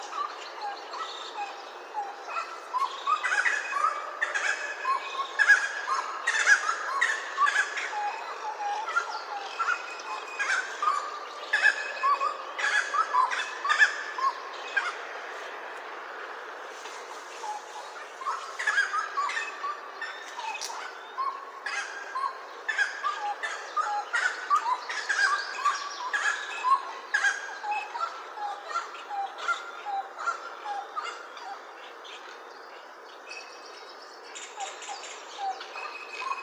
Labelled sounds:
Grey-cowled Wood Rail (Aramides cajaneus)
- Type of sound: song
- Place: Costa del Este, near Panama City, Panama
- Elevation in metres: 0
- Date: 2020-05-13 06:56
- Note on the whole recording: Interesting chirping elements from 0:50 to 1:15